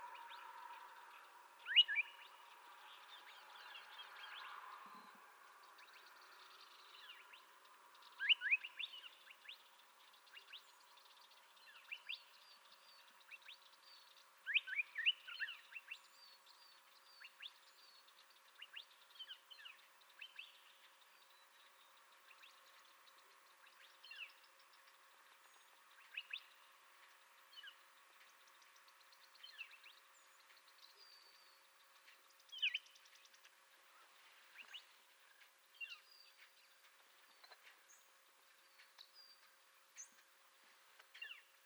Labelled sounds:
Curve-billed Thrasher (Toxostoma curvirostre)
- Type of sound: call